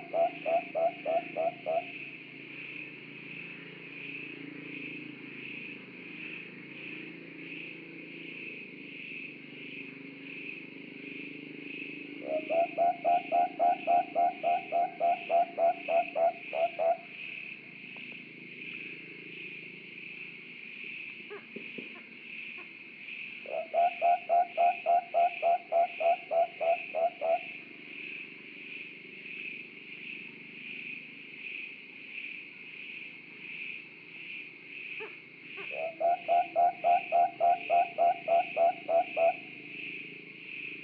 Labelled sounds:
Alor Boobook (Ninox plesseni)
- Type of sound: song